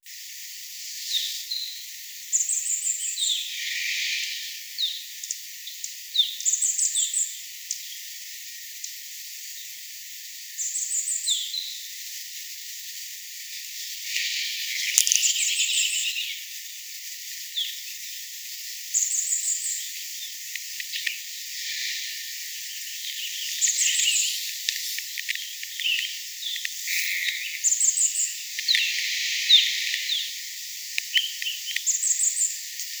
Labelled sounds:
Evening Grosbeak (Hesperiphona vespertina)
- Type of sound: call
- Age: adult
- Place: Myrtle Point, Coos County, Oregon, United States
- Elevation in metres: 90
- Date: 2021-05-03 16:09